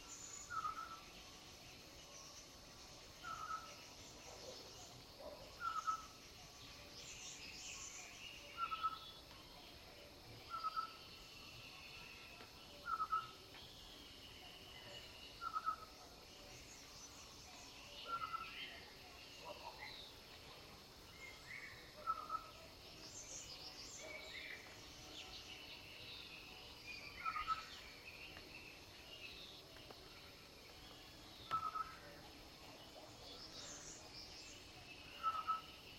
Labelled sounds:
Streak-breasted Scimitar Babbler (Pomatorhinus ruficollis)